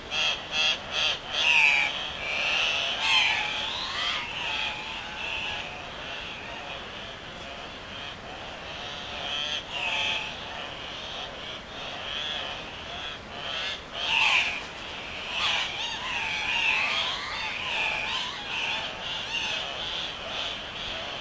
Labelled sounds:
Andean Cock-of-the-rock (Rupicola peruvianus)
- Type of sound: call